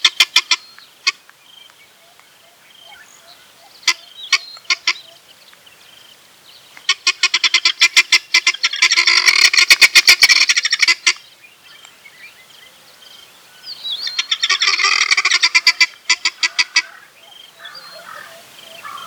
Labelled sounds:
Helmeted Guineafowl (Numida meleagris)
- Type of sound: call